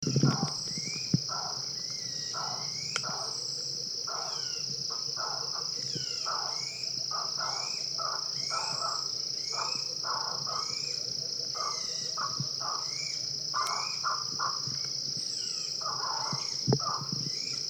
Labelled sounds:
Cebu Hawk-Owl (Ninox rumseyi)
- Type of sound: song
- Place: Alcoy, Cebu, Central Visayas, Philippines
- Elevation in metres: 600
- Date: 2015-02-26 18:00